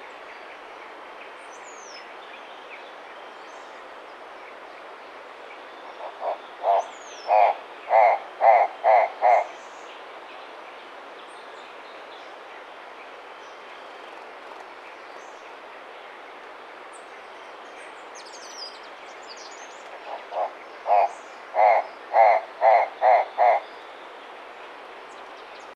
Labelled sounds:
Hartlaub's Turaco (Tauraco hartlaubi)
- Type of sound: song